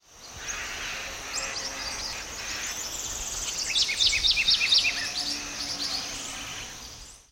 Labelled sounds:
House Wren (Troglodytes aedon)
- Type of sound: song
- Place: Altamira Edo Barinas, Venezuela
- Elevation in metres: 750
- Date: 2010-02-01 00:00